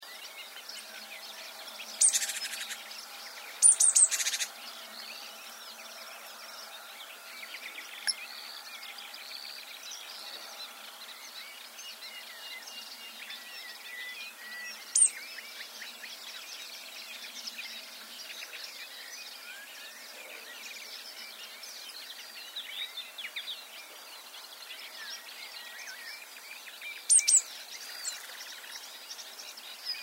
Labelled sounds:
Eurasian Blue Tit (Cyanistes caeruleus)
- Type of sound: call
- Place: Iteuil, Vienne, Poitou-Charentes, France
- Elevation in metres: 130
- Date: 2015-06-01 08:30